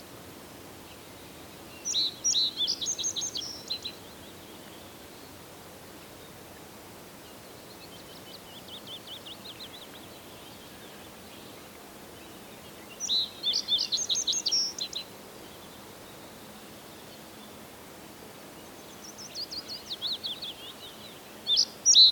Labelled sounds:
Common Reed Bunting (Emberiza schoeniclus)
- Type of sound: song
- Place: De Zoom - Kalmthoutse Heide (near Essen), Antwerpen, Vlaanderen, Belgium
- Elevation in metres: 20
- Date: 2019-04-21 00:00